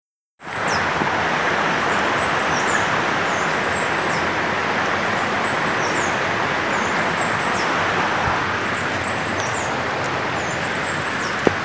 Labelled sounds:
Black-headed Brushfinch (Arremon atricapillus)
- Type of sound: song
- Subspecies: tacarcunae
- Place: Darién Province, Panama
- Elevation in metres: 1100
- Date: 2016-09-28 04:30